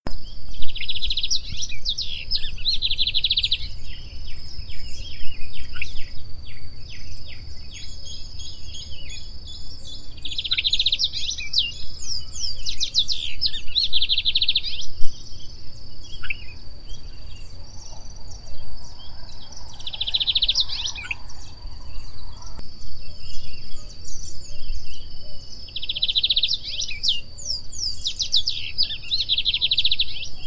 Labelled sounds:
Lined Seedeater (Sporophila lineola)
- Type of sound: song
- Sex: male
- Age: adult
- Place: Setor Samambaia, mata seca, perto da UFG-Agronomia, Goiânia-Goiás, Brazil
- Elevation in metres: 750
- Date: 2021-01-21 6:04